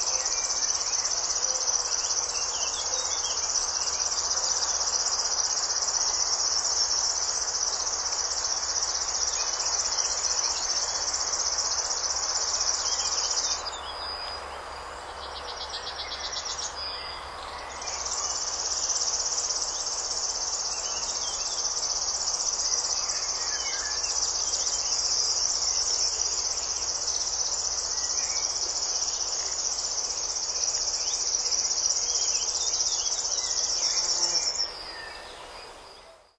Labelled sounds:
River Warbler (Locustella fluviatilis)
- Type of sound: song